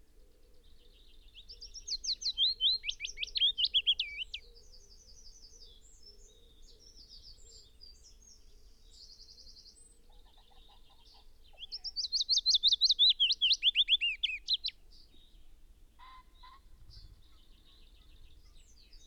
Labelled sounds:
Willow Warbler (Phylloscopus trochilus)
- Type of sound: song